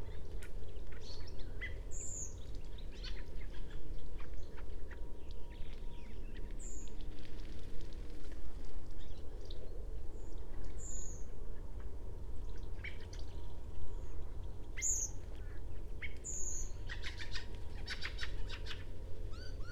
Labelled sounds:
Fieldfare (Turdus pilaris)